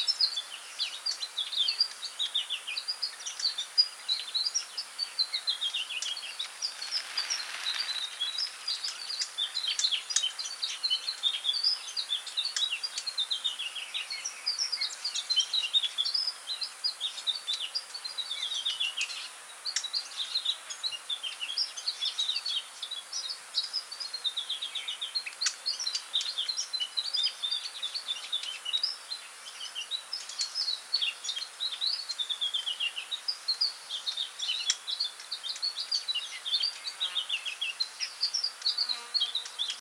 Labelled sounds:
Olive Sunbird (Cyanomitra olivacea)
- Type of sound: song